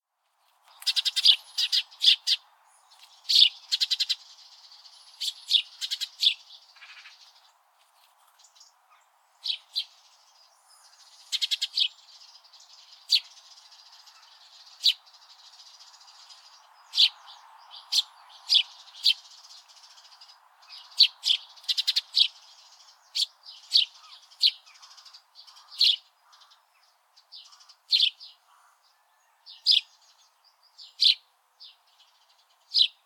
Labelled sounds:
Eurasian Tree Sparrow (Passer montanus)
- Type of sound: call, song
- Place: Heide-Ruesdorf, Dithmarschen, Schleswig-Holstein, Germany
- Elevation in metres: 7
- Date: 2011-11-13